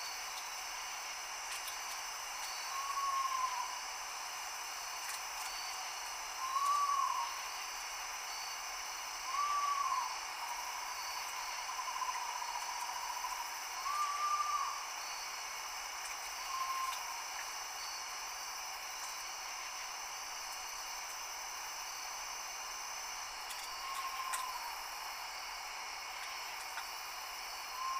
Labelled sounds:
Eastern Screech Owl (Megascops asio)
- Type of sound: call